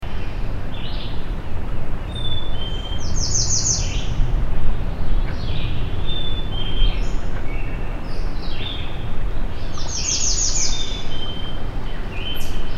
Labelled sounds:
American Redstart (Setophaga ruticilla)
- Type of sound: song
- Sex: male
- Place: Danby (near Spencer), Tompkins County, New York, United States
- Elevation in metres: 500
- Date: 2018-06-14 08:00